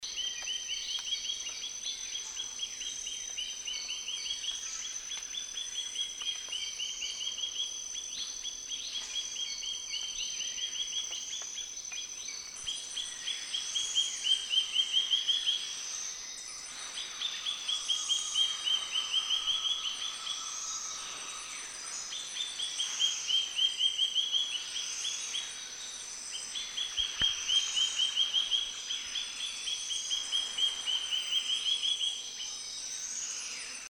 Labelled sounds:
Scaly-throated Leaftosser (Sclerurus guatemalensis)
- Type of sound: call
- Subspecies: guatemalensis
- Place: El Chorogo, Puerto Armuelles, Chiriquí, Panama
- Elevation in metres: 400
- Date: 2011-03-07